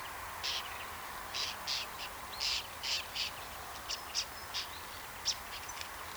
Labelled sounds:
Common Starling (Sturnus vulgaris)
- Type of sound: flight call
- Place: Davron, Yvelines, Île-de-France, France
- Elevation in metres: 110
- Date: 2021-10-17 09:00